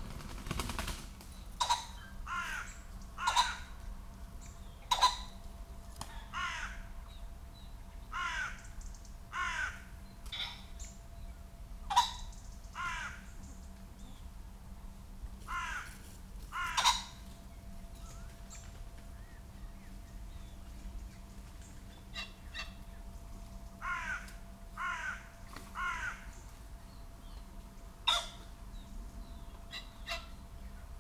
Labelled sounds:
Common Pheasant (Phasianus colchicus)